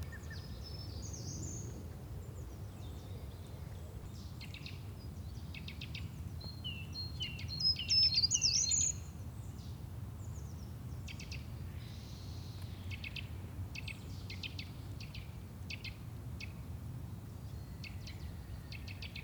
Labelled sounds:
Short-toed Treecreeper (Certhia brachydactyla)